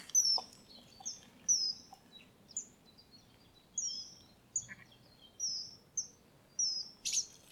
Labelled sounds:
Common Kingfisher (Alcedo atthis)
- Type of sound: call
- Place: Berlin, Berlin, Germany
- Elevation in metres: 30
- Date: 2020-04-04 10:20